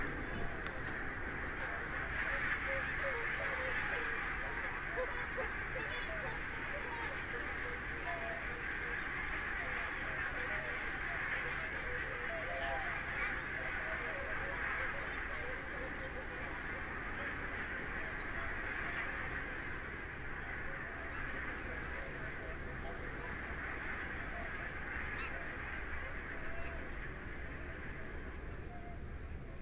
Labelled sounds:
Barnacle Goose (Branta leucopsis)
- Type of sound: call, flight call
- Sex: female, male
- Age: adult
- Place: Ruthwell, Dumfries and Galloway, Scotland, United Kingdom
- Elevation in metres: 10
- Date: 2022-01-28 17:11
- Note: Barnacle geese call ... dpa 4060s in parabolic to MixPre3 ... not edited ... background noise ... some windblast